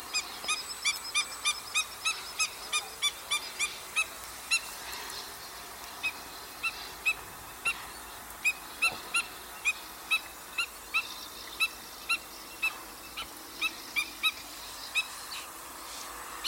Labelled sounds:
Black-winged Stilt (Himantopus himantopus)
- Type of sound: call
- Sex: male
- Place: Paul de Lagos, Lagos, Faro, Portugal
- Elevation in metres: 30
- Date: 2022-08-24 11:40